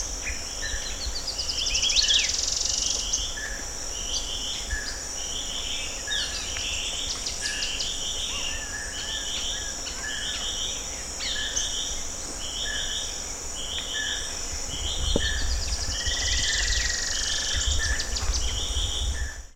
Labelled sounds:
Ash-winged Antwren (Euchrepomis spodioptila)
- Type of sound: song
- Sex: male
- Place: Novo Airão, Amazonas, Brazil
- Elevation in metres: 70
- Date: 2017-10-13 07:30